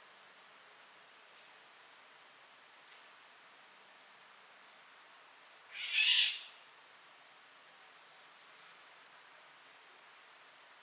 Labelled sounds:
Eurasian Golden Oriole (Oriolus oriolus)
- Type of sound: call